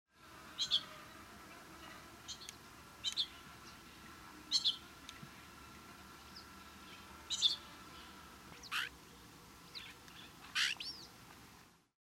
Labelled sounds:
African Grey Flycatcher (Melaenornis microrhynchus)
- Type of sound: call
- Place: Awash National Park, Ethiopia
- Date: 2015-12-05 16:00